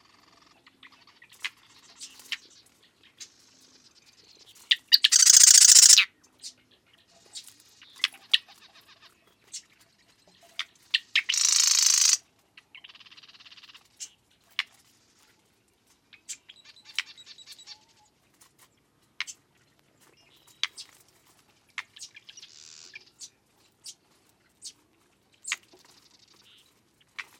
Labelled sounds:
Marsh Wren (Cistothorus palustris)
- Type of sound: song